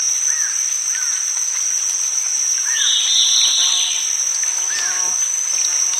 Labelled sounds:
Yellow-crowned Elaenia (Myiopagis flavivertex)
- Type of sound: song
- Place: Montsinéry-Tonnegrande, Rivière des Cascades, French Guiana
- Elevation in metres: 10
- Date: 2018-12-16 09:00